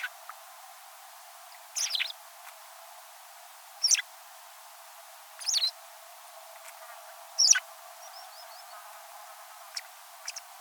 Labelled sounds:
White Wagtail (Motacilla alba)
- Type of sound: call